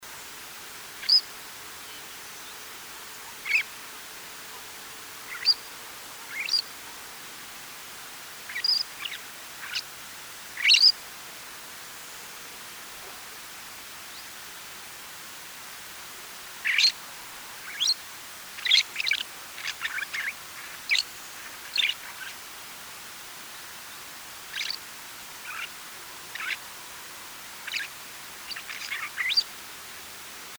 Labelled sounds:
Great Grey Shrike (Lanius excubitor)
- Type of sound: call
- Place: Gmina Goniądz (near Osowiec), Mońki County, Podlaskie Voivodeship, Poland
- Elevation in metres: 120
- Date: 2001-09-23 10:00